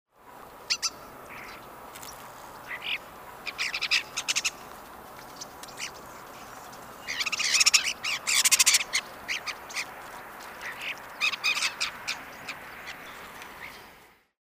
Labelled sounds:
Common Starling (Sturnus vulgaris)
- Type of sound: call
- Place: Otay Lakes, San Diego Co., California, United States
- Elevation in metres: 140
- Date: 2018-01-24 07:15